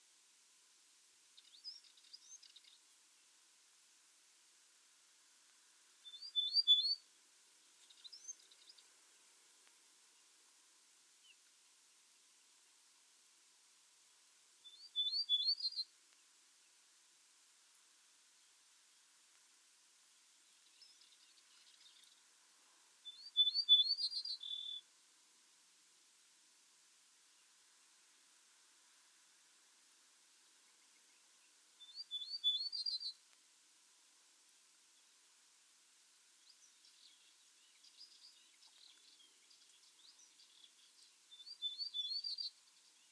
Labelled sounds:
Ortolan Bunting (Emberiza hortulana)
- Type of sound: song